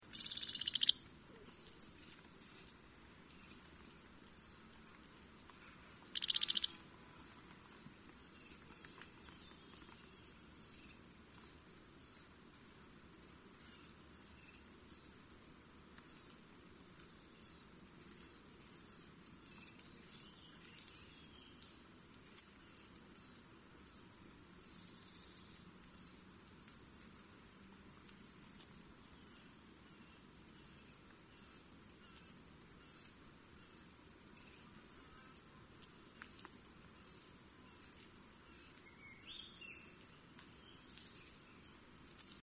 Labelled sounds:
Cirl Bunting (Emberiza cirlus)
- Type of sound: call, song
- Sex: male
- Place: El Vallès Occidental (near Vacarisses), Barcelona, Cataluña, Spain
- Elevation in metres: 240
- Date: 2016-07-20 08:56